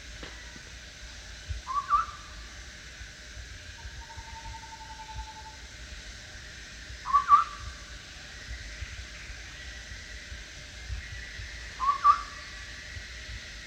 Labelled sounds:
Sunda Scimitar Babbler (Pomatorhinus bornensis)
- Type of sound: song